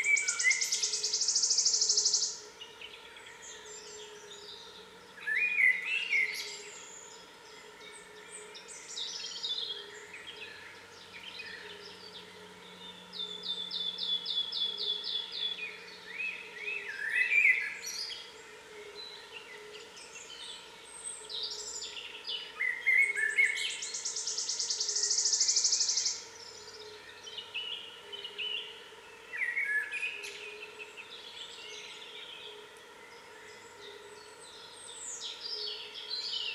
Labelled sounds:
Wood Warbler (Phylloscopus sibilatrix)
- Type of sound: song